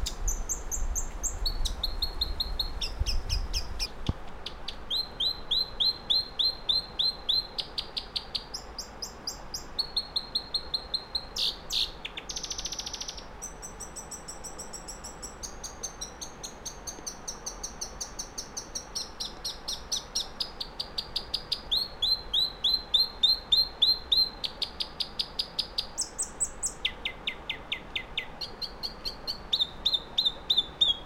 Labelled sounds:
South Island Robin (Petroica australis)
- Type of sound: song